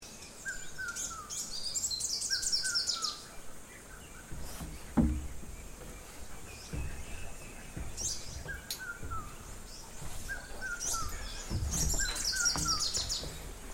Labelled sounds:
Olive-bellied Sunbird (Cinnyris chloropygius)
- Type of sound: flight call, song
- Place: Lobeke National park, Petite Savana, platform, Cameroon
- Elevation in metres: 420
- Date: 2019-03-14 09:30
- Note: Same breeding pair as XC489840, but some minutes later. Same habitat conditions